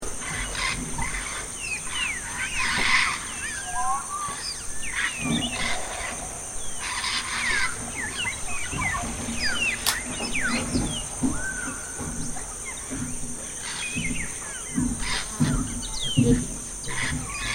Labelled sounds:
Grey Parrot (Psittacus erithacus)
- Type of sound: song
- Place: Lobeke National Park, Gran Savanna, platform, Cameroon
- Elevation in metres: 400
- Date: 2019-03-14 16:30